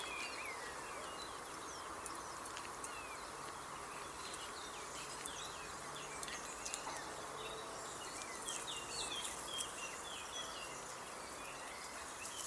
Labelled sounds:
Common Buzzard (Buteo buteo)
- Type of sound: call, flight call
- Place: Sítio de Cabanas, São Vicente, Braga, Braga, Portugal
- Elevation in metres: 150
- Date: 2021-07-09 12:21